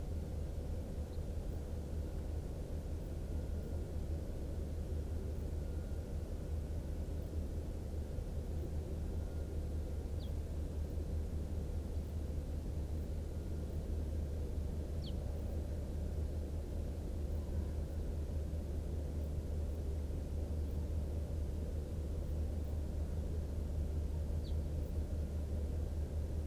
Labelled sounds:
Ortolan Bunting (Emberiza hortulana)
- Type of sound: nocturnal flight call
- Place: Ferrol (cerca de Narón), A Coruña, Galicia, Spain
- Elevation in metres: 10
- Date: 2021-09-11 04:00